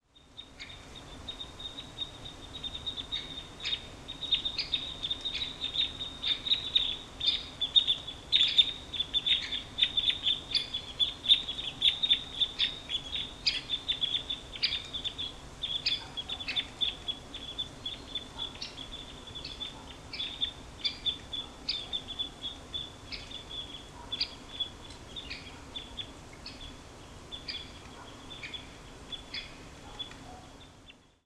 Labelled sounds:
Parrot Crossbill (Loxia pytyopsittacus)
- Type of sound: flight call
- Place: Sönnerstgrundet, Umeå, Västerbottens län, Sweden
- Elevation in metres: 0
- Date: 2023-10-18 10:00
- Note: SNR 39dB (ISO/ITU). Call type N21